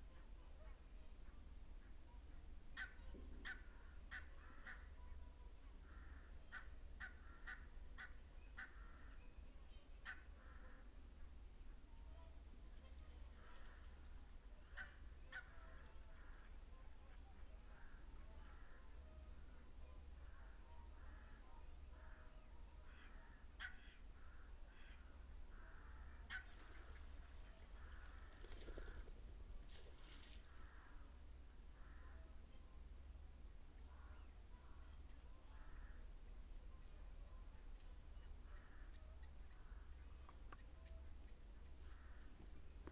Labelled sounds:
Barnacle Goose (Branta leucopsis)